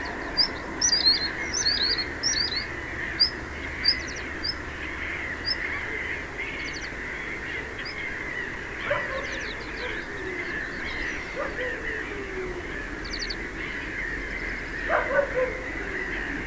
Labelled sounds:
Bluethroat (Luscinia svecica)
- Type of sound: song